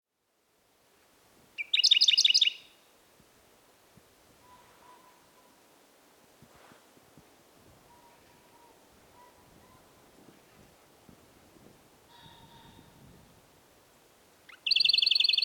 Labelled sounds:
Radde's Warbler (Phylloscopus schwarzi)
- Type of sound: song
- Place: Muraviovka Park, Russian Federation
- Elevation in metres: 120
- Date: 2016-05-16 05:00